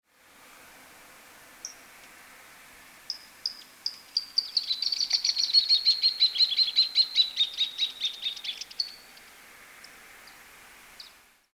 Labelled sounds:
Streak-fronted Thornbird (Phacellodomus striaticeps)
- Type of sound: song
- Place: Lake Huacarpay, Cusco, Peru
- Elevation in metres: 3100
- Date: 2016-12-29